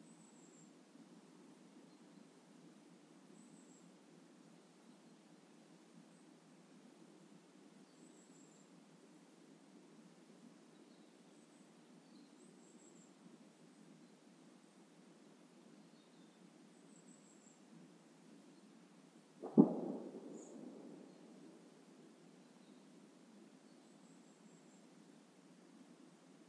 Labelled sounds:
Goldcrest (Regulus regulus)
- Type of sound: call